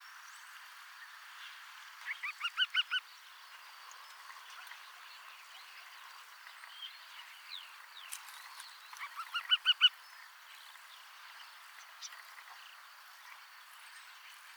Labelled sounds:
Eurasian Wryneck (Jynx torquilla)
- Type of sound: song
- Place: Comuna Jurilovca, Județul Tulcea, Romania
- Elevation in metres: 70
- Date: 2014-06-24 18:00